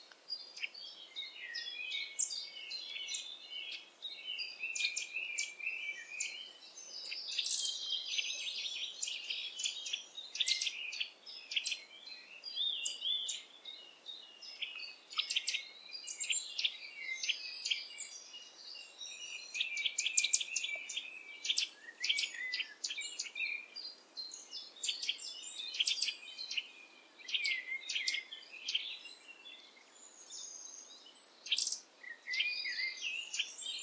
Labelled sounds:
Eurasian Nuthatch (Sitta europaea)
- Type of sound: begging call
- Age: juvenile
- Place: Gmina Podegrodzie (near Podrzecze), nowosądecki, Małopolskie, Poland
- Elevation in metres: 300
- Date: 2022-06-07 13:00